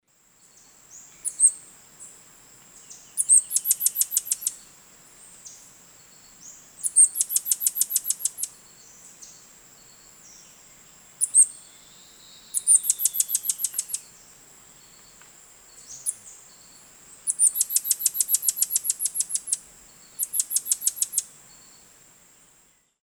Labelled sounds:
Scarlet-breasted Dacnis (Dacnis berlepschi)
- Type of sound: agitated song?
- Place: Esmeraldas: Playa de Oro, village and vicinity, Río Santiago, Ecuador
- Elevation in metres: 130
- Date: 1997-08-06